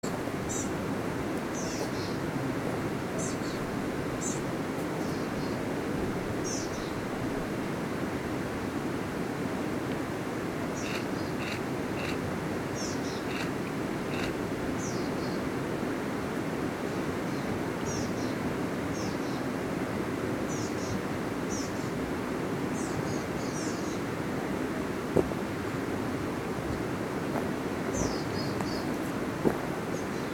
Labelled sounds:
Grey-headed Chickadee (Poecile cinctus)
- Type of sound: call
- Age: juvenile
- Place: Momskiy Natsional'nyy Ulus, Sakha Republic, Russian Federation
- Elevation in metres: 340
- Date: 2021-07-09 08:30